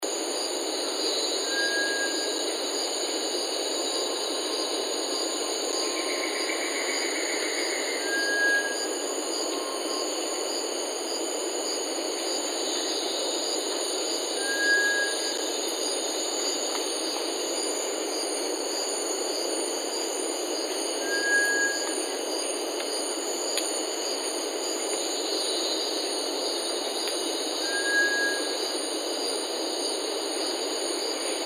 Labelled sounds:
Cinereous Tinamou (Crypturellus cinereus)
- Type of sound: song
- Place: Pousada Rio Azul, PA, Brazil
- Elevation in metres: 220
- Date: 2007-07-30 17:38
- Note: recording along the Rio Azul is made difficult due to many rapids